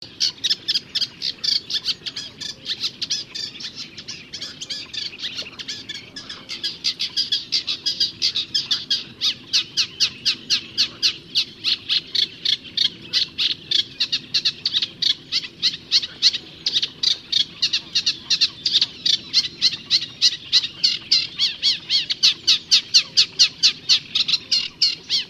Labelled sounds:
Eurasian Reed Warbler (Acrocephalus scirpaceus)
- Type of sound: song
- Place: Cudrefin VD, Switzerland
- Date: 2007-04-29